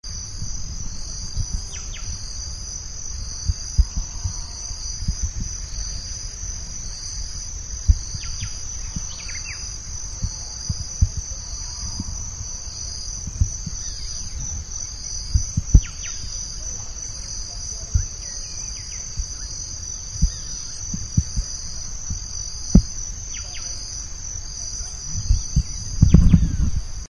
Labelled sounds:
Buff-breasted Wren (Cantorchilus leucotis)
- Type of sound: song
- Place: Colombia Puerto Lopez, Rio Humea (meta), Colombia
- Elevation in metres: 102
- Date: 2010-10-07 5:56